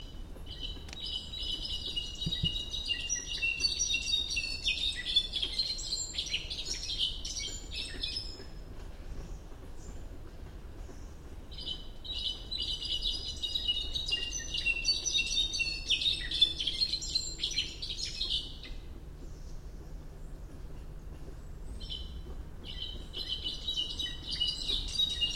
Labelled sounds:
Brown-backed Solitaire (Myadestes occidentalis)
- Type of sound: song
- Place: Mex DF entrance Desierto de los Leones, Mexico
- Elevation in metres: 2900
- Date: 2015-11-16 08:00
- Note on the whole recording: wildtronics track cut in the middle because car coming